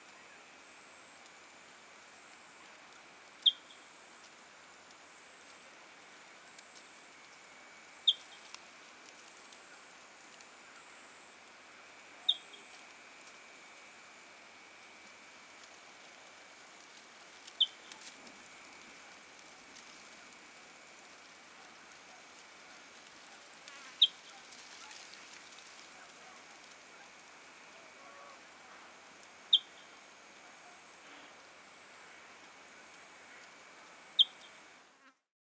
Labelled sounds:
Scrub Honeyeater (Microptilotis albonotatus)
- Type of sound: call